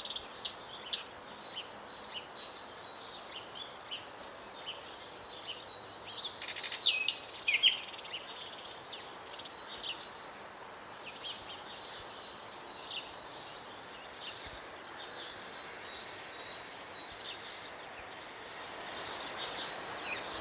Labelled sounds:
Common Redstart (Phoenicurus phoenicurus)